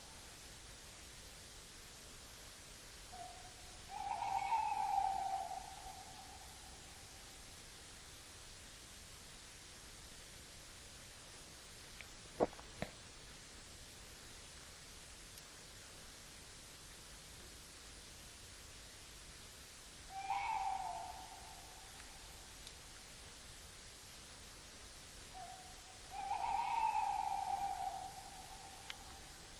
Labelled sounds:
Tawny Owl (Strix aluco)